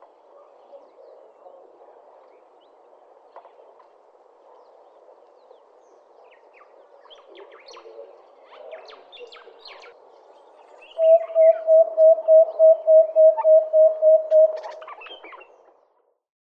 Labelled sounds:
Acacia Pied Barbet (Tricholaema leucomelas)